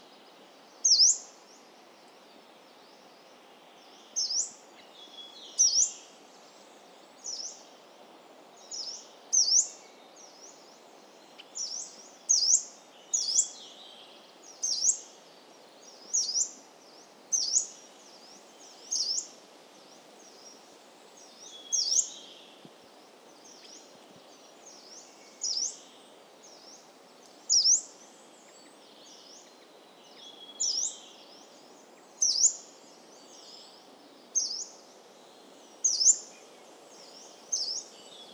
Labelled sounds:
Yellow-browed Warbler (Phylloscopus inornatus)
- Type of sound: call
- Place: Mirnoye, Turukhansky District, Krasnoyarsk Krai, Russian Federation
- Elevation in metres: 20
- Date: 2017-06-14 06:00